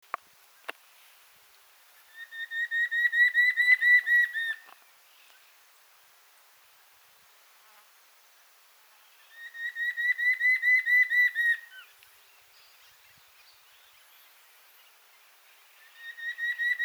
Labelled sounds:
Red-billed Scythebill (Campylorhamphus trochilirostris)
- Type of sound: call
- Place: Anta, Salta, Argentina
- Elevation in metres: 340
- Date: 2017-09-18 17:30
- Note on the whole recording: Bird was on large tree, moving slowly up and away, about 10 meter distance. Call is similar to recording by Paul Smith in Paraguay, XC15614